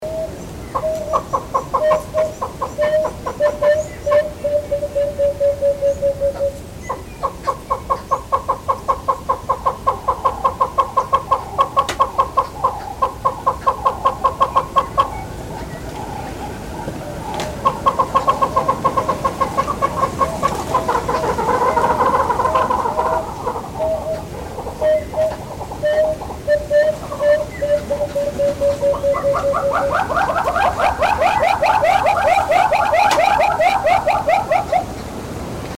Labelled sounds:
Southern Yellow-billed Hornbill (Tockus leucomelas)
- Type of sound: begging call, song
- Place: Hoedspruit, South Africa
- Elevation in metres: 550
- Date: 2020-04-13 08:00
- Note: Two hornbills calling together from top of dead tree then flying to another nearby tree to call while giving bowing display